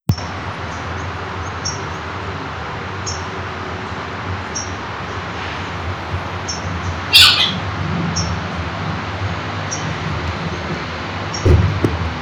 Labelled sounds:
Northern Waterthrush (Parkesia noveboracensis)
- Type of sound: call, duet
- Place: Chacao (near Caracas), Chacao, Miranda, Venezuela
- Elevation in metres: 1000
- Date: 2023-11-09 08:00